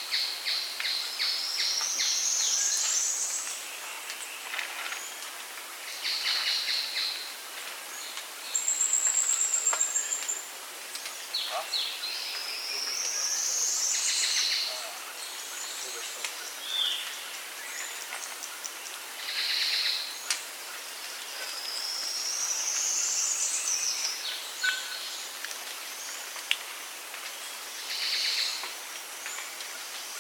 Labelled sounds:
Peruvian Treehunter (Thripadectes scrutator)
- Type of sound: call